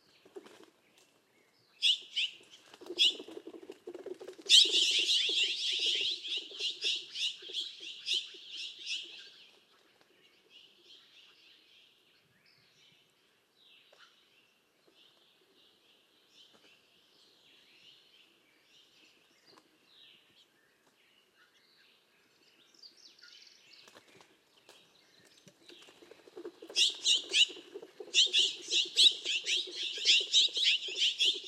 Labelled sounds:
Mexican Jay (Aphelocoma wollweberi)
- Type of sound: call